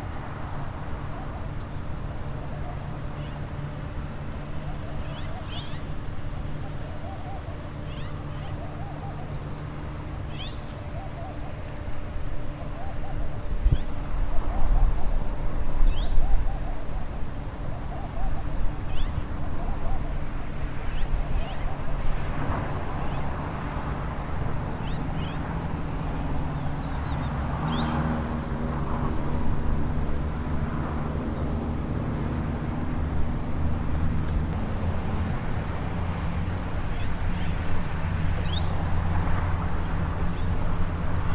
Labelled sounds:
Common Rosefinch (Carpodacus erythrinus)
- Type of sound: call